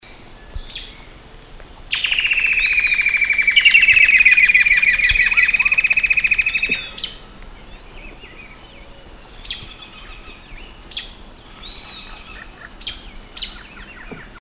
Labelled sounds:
Straight-billed Woodcreeper (Dendroplex picus)
- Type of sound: song
- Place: Tapauá, Amazonas, Brazil
- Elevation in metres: 70
- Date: 2012-08-09 08:30